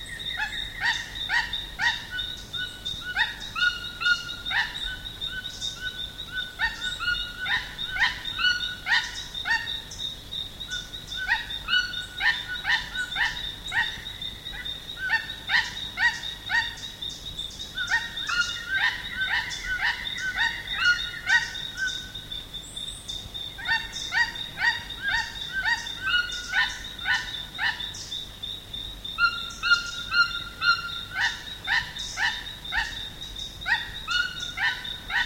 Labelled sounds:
White-throated Toucan (Ramphastos tucanus)
- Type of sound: song